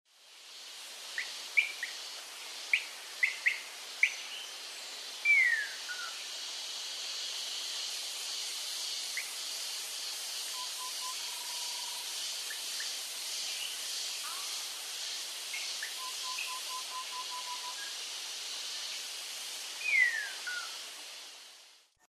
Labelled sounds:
Long-tailed Manakin (Chiroxiphia linearis)
- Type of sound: song
- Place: Montibelli, Nicaragua
- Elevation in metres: 600
- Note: short calls and two descending songs. score for latter